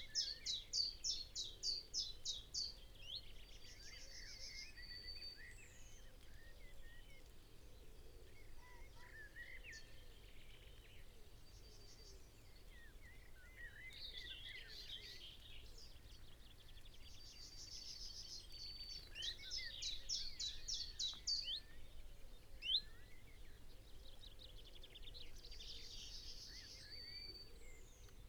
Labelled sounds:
Common Chiffchaff (Phylloscopus collybita)